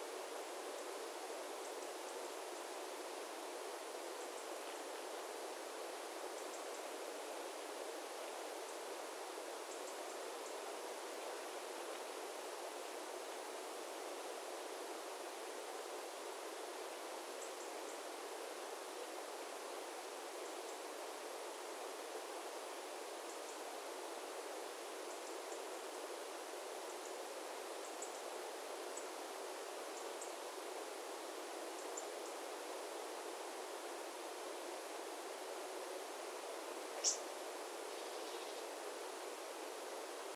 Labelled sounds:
Fieldfare (Turdus pilaris)
- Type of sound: call